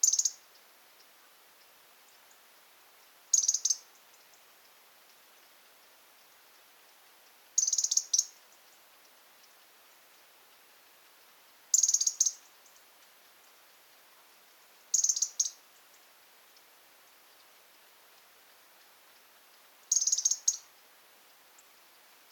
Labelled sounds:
European Robin (Erithacus rubecula)
- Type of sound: call